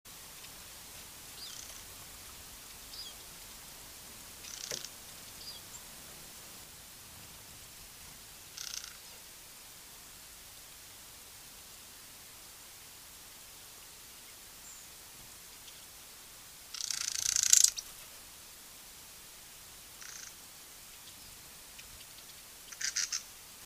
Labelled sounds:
Mistle Thrush (Turdus viscivorus)
- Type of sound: flight call
- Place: cortijo los quejigares, sierra de las nieves, málaga, andalucía, Spain
- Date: 2015-12-26
- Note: Grabación realizada en un quejigal-pinsapar de media montaña con bastantes especies fruticosas como majuelo, rosal silvestre o muérdago que parasita intensamente los árboles y arbustos de la zona. Este año se han dado unas circunstancias especiales que han propiciado la observación, fotografía y grabación de invernantes relativamente escasas, ya que por un lado se ha producido una irrupción generalizada de varias especies a causa de la escasez de comida en los lugares donde normalmente invernan, y por otro hemos sufrido una fuerte sequía otoñal que ha obligado a las aves a concentrarse cerca de los puntos de agua